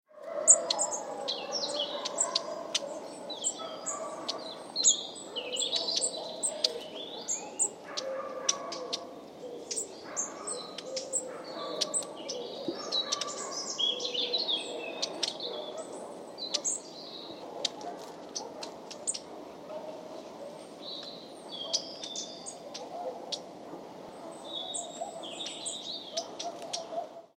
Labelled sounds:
Long-tailed Tit (Aegithalos caudatus)
- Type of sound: call
- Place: Praia de Mañóns, Boiro, Galicia, Spain
- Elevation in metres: 0
- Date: 2022-03-04 18:00
- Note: A group uttering conversational calls